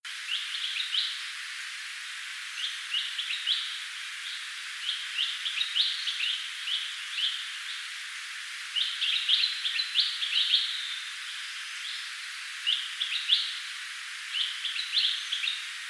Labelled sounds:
Black-headed Apalis (Apalis melanocephala)
- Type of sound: song
- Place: Ndundulu, Udzungwa Mts, Iringa Region, Tanzania
- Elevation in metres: 1520
- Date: 1991-07-30 07:01
- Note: At least two individuals. After some discussion, the ID has been changed from WW. Apalis, to the BH.Aplis. This altitude is the most species rich part of the Ndundulu area - this varies a bit between areas in the Udz - and a lot between Mts